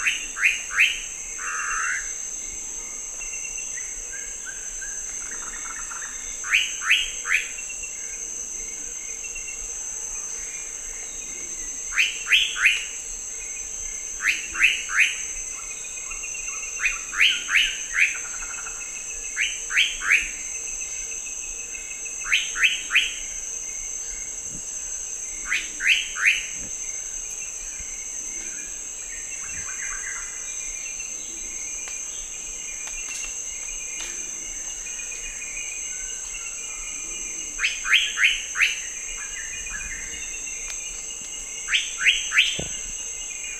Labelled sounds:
Finsch's Rufous Thrush (Stizorhina finschi)
- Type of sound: call